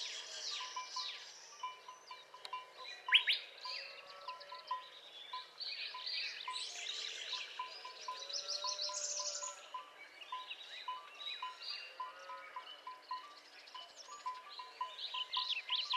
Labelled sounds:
Curve-billed Thrasher (Toxostoma curvirostre)
- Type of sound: call